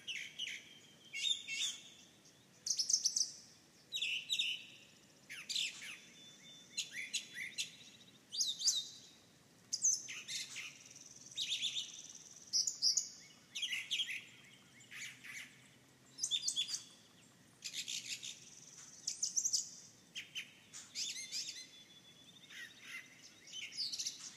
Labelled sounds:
Brown Thrasher (Toxostoma rufum)
- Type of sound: song